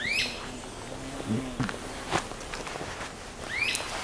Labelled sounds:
Great Crested Flycatcher (Myiarchus crinitus)
- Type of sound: call
- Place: Rio Negro Near San Vito, Costa Rica
- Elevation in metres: 1000
- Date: 2018-03-05 11:30